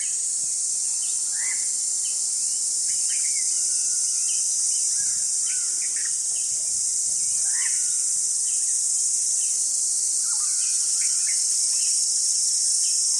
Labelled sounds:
Black-hooded Oriole (Oriolus xanthornus)
- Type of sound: call
- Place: Kalavande, Chiplun, India
- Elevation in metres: 130
- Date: 2011-05-01 09:25